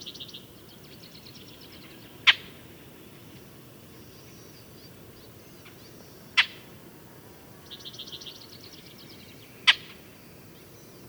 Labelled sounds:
Scott's Oriole (Icterus parisorum)